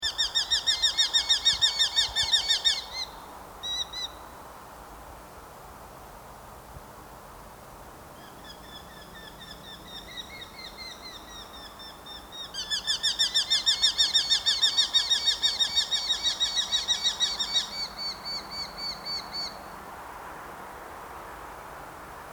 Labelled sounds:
Eurasian Hobby (Falco subbuteo)
- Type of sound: call
- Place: Järvenpää, Lippumäki, Finland
- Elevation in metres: 49
- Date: 2011-08-13
- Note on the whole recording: Call of two birds: fast and energetic call of an adult and weaker and whining call of a fledged juvenile (fledeged 11-12 day earlier)